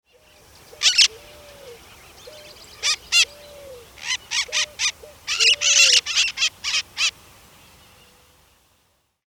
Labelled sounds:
White-eyed Parakeet (Psittacara leucophthalmus)
- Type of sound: song, subsong
- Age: adult
- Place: Queimados, Rio de Janeiro, Brazil
- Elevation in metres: 60
- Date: 2020-08-18 07:47